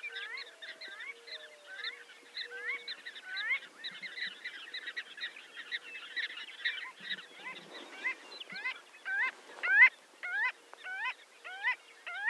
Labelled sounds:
Marbled Godwit (Limosa fedoa)
- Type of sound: display flight